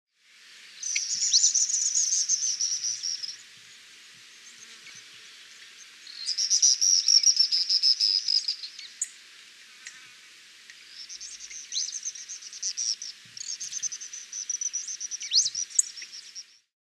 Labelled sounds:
Andean Swift (Aeronautes andecolus)
- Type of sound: call
- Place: Cafayate - Cachi road, Salta, Argentina
- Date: 2013-10-14 14:00